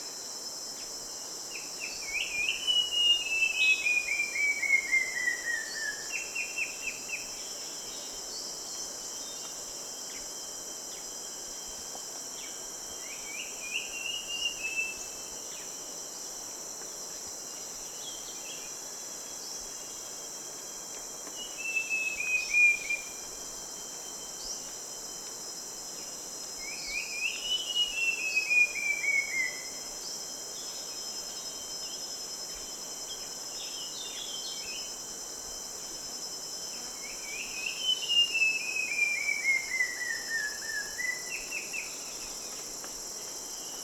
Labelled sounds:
Rufous-crowned Babbler (Malacopteron magnum)
- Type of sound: song